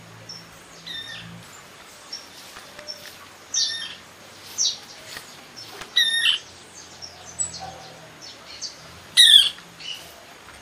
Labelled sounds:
Narrow-billed Woodcreeper (Lepidocolaptes angustirostris)
- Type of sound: song
- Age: adult
- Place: Reserva do Setor Sítio de Recreio Caraíbas-Goiânia, Goiás, Brazil
- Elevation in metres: 750
- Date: 2022-03-12 16:42